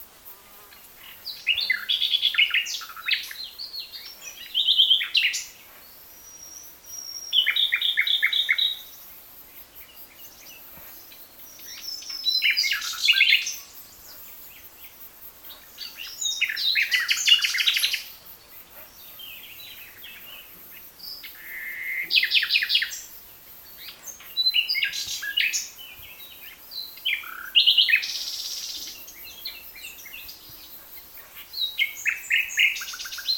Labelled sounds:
Common Nightingale (Luscinia megarhynchos)
- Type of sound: song